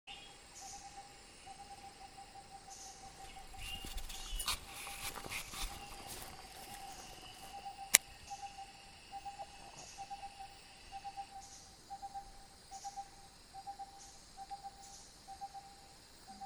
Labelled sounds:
Golden-whiskered Barbet (Psilopogon chrysopogon)
- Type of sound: song
- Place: Rafflesia Information Centre, Crocker Range, Sabah, Borneo, Malaysia
- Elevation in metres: 1200
- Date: 2009-06-28 09:16
- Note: Along road